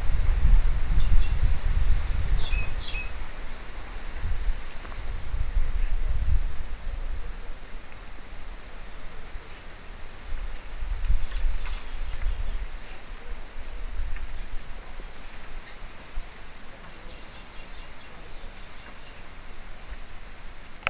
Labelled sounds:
Small Ground Finch (Geospiza fuliginosa)
- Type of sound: song